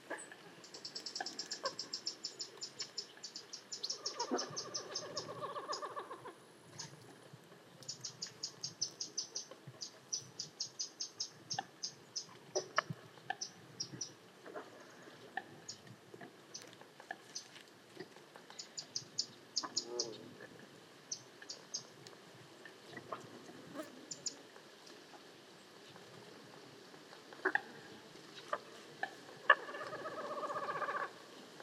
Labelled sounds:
Pied-billed Grebe (Podilymbus podiceps)